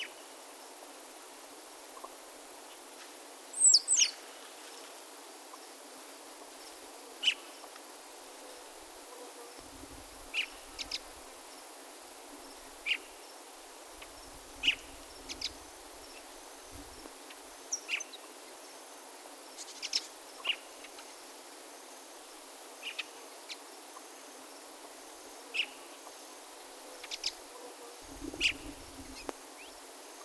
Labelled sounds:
Shiny Cowbird (Molothrus bonariensis)
- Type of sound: call, song
- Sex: male
- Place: Água Clara, Mato Grosso do Sul, Brazil
- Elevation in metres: 320
- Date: 2013-11-07 06:30
- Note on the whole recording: FCF0848 - Fonoteca Casa da Floresta